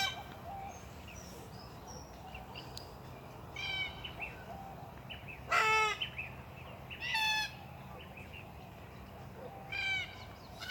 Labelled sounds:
Red-tailed Black Cockatoo (Calyptorhynchus banksii)
- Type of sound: call